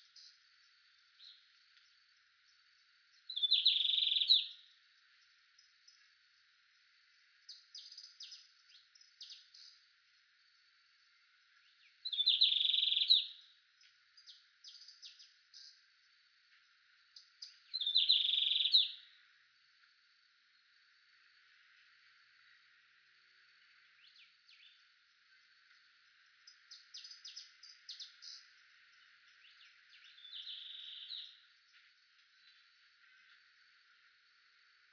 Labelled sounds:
Lined Seedeater (Sporophila lineola)
- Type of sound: call